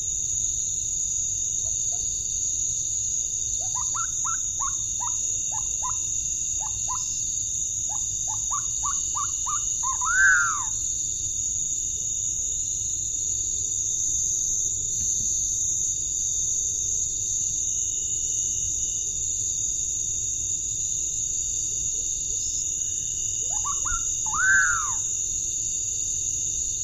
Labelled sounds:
Pauraque (Nyctidromus albicollis)
- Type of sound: song